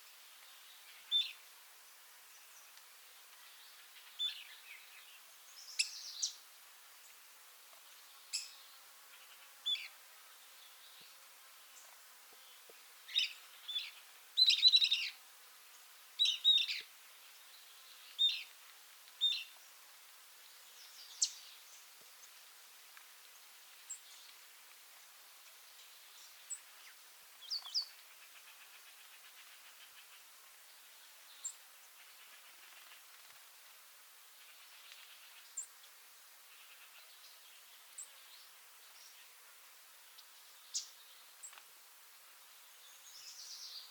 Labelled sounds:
Northern Beardless Tyrannulet (Camptostoma imberbe)
- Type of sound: call